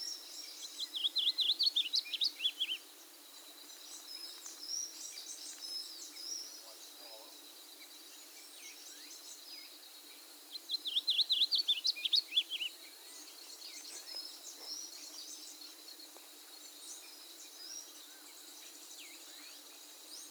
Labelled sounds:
Southern Yellowthroat (Geothlypis velata)
- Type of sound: song